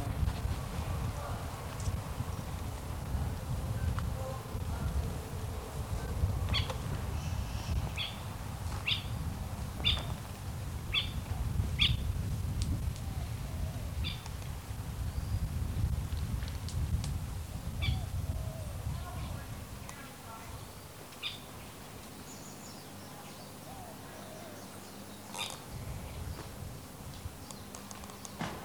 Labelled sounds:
Hawaii Elepaio (Chasiempis sandwichensis)
- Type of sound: call